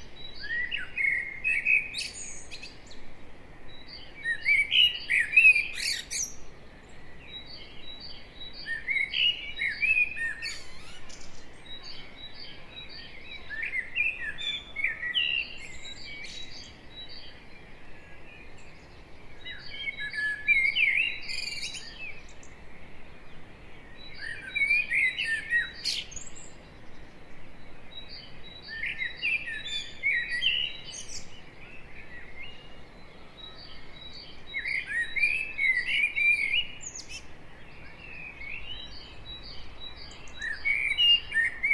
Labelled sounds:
Common Blackbird (Turdus merula)
- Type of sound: song